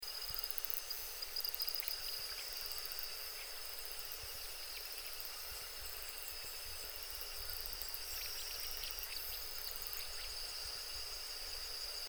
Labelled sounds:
Long-trained Nightjar (Macropsalis forcipata)
- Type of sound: flight call
- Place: Forestal Belga (Cruce Caballero), San Pedro, Misiones, Argentina
- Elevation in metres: 420
- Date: 2019-10-13 20:30
- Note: BLL522-57 "AVES ARGENTINAS/AOP Inventario Fauna"